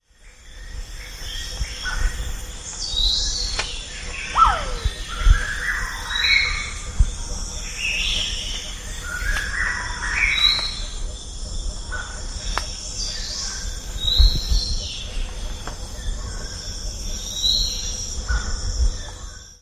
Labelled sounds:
Malayan Banded Pitta (Hydrornis irena)
- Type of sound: song
- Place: Johor, Panti Forest Reserve, Malaysia
- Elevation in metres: 30
- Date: 2013-06-02 09:30